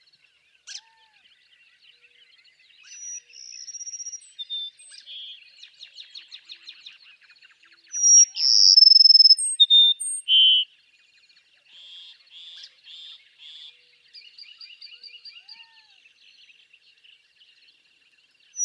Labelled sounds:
Cassin's Sparrow (Peucaea cassinii)
- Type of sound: dawn song